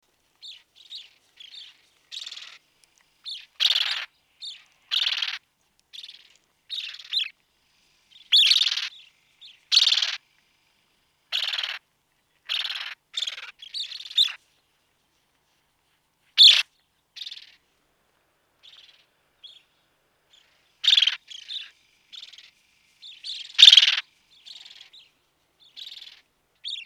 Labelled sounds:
Aleutian Tern (Onychoprion aleuticus)
- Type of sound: call
- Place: Kalsin Bay, Kodiak Island, Alaska, United States
- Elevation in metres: 0
- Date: 2013-06-16 10:30
- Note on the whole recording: calls from three or four birds flying over my head as I walked near a colony of the species that was located in a grassy area just off a gravel beach